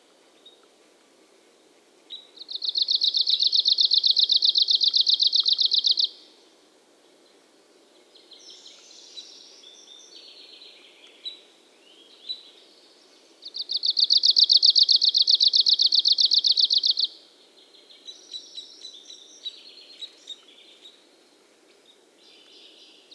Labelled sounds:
Arctic Warbler (Phylloscopus borealis)
- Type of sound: song
- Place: Kabansk, Kabansky District, Buryatiya Republits, Russian Federation
- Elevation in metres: 460
- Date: 2019-06-21 05:00